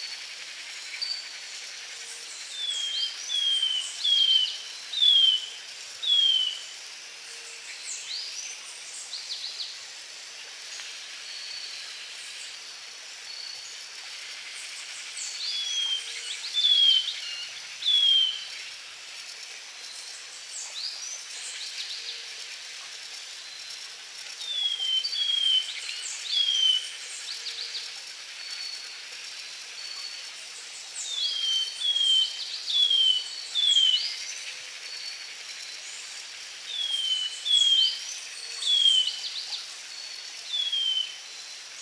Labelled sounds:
Alagoas Antwren (Myrmotherula snowi)